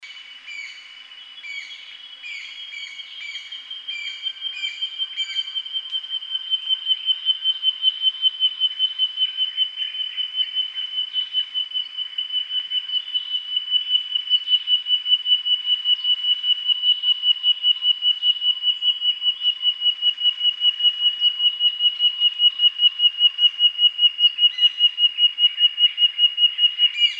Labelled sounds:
Olive-green Camaroptera (Camaroptera chloronota)
- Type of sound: song, complete song
- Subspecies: toroensis
- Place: Zimmerman Plot, Kakamega Forest, Kenya
- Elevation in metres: 1600
- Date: 2018-11-24 16:00